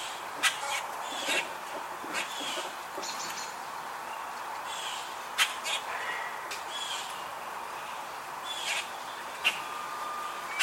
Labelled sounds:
Common Grackle (Quiscalus quiscula)
- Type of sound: flight call